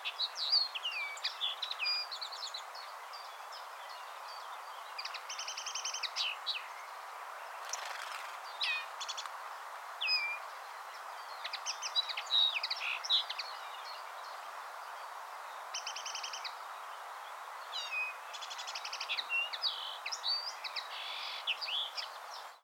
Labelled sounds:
Common Linnet (Linaria cannabina)
- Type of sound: song